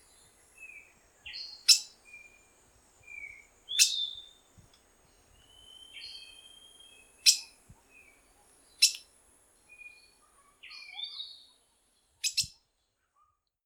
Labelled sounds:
Blue-black Grosbeak (Cyanoloxia cyanoides)
- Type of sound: call